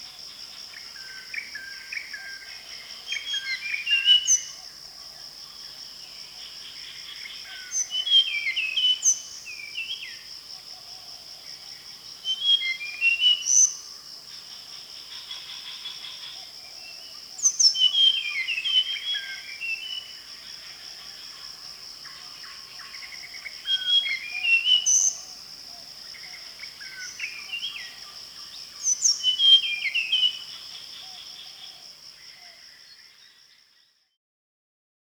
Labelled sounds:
Mangrove Blue Flycatcher (Cyornis rufigastra)
- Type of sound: song